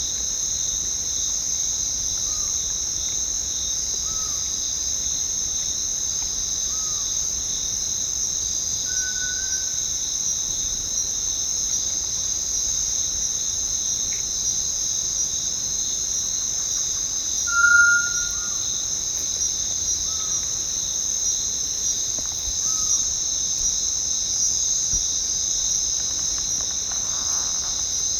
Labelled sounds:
Thicket Tinamou (Crypturellus cinnamomeus)
- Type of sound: song